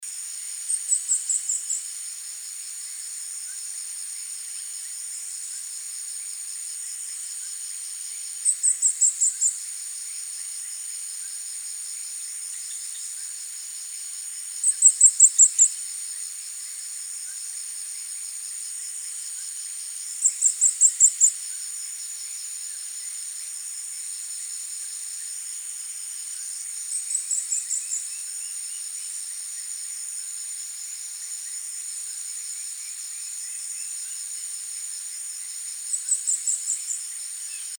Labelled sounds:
Orange-bellied Flowerpecker (Dicaeum trigonostigma)
- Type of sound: song
- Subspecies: cinereigulare
- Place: Near waterfall trail, Samar National Park, Eastern Visayas, Philippines
- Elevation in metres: 190
- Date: 2020-02-26 08:14
- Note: Although not seen, this is a fairly good match for some other recordings of red-keeled Flowerpecker, but that original ID was altered ID after discussing with Rob Hutchinson. Thx Rob